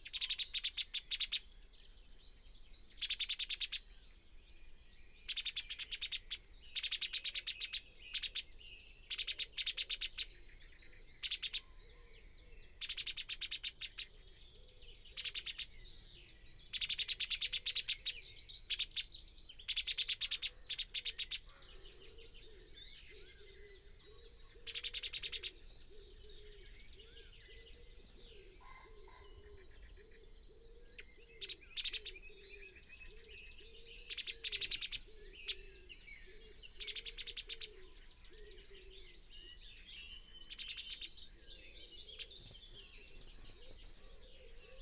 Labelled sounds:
Common Blackbird (Turdus merula)